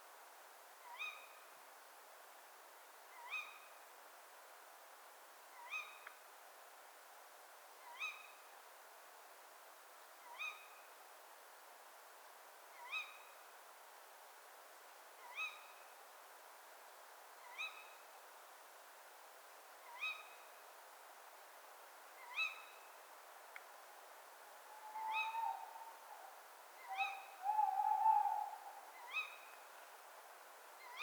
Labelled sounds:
Tawny Owl (Strix aluco)